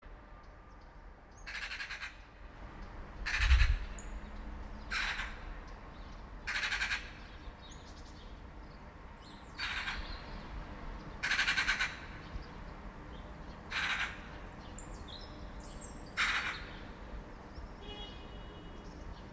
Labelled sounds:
Eurasian Magpie (Pica pica)
- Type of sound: alarm call
- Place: Aydın, Aydın Merkez, Aydın, Turkey
- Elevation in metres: 50
- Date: 2023-11-05 09:30